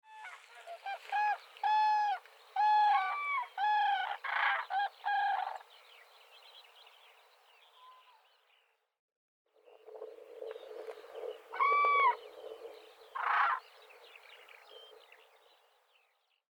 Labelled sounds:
Common Crane (Grus grus)
- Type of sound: call
- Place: Gmina Szreńsk (near Grądek), Mława County, Masovian Voivodeship, Poland
- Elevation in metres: 110
- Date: 2014-04-10 13:00